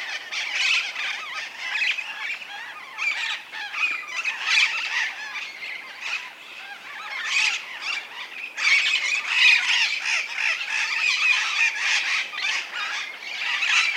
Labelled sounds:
Slender-billed Parakeet (Enicognathus leptorhynchus)